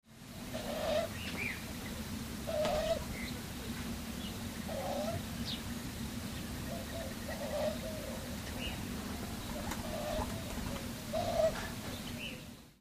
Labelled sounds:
White-winged Dove (Zenaida asiatica)
- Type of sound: Aggresion calls
- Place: Davis Mountains SP, Jeff Davis Co., TX, United States
- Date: 2010-07-12
- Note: Fighting among themselves at the feeders